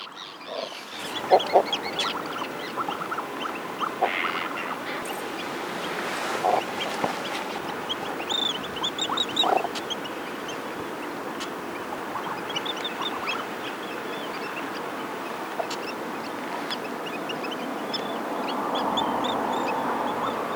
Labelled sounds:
Common Eider (Somateria mollissima)
- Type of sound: call
- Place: Blönduós, Northwestern Region, Iceland
- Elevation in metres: 0
- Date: 2018-07-25 10:00